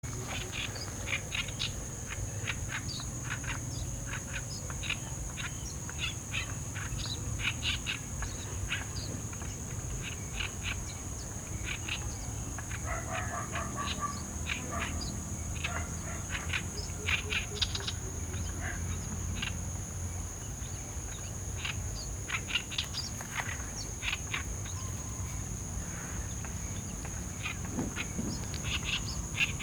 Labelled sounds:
Oriental Reed Warbler (Acrocephalus orientalis)
- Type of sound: song
- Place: Natural Heritage Area Trang, Diên Khánh, Khánh Hòa, Vietnam
- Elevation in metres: 10
- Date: 2016-01-09 09:00